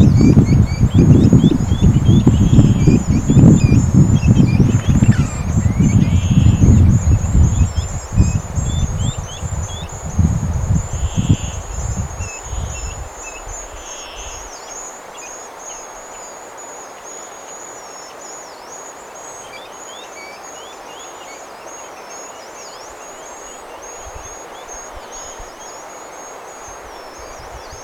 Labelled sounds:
Siberian Nuthatch (Sitta arctica)